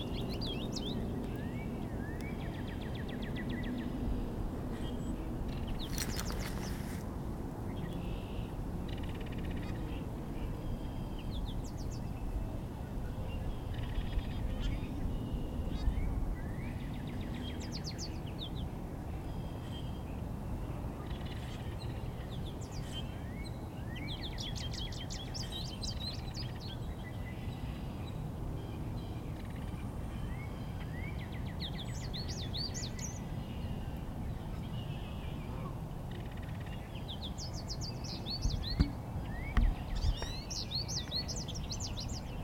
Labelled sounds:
American Goldfinch (Spinus tristis)
- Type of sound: song